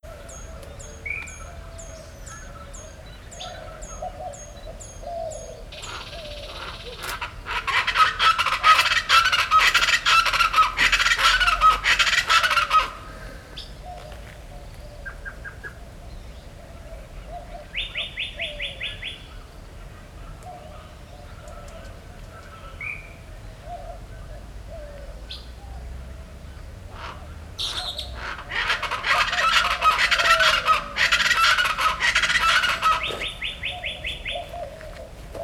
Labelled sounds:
Rufous-bellied Chachalaca (Ortalis wagleri)
- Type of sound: call
- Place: El Pedregal Nature Lodge, Álamos, Sonora, Mexico
- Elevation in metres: 420
- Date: 2022-08-10 07:00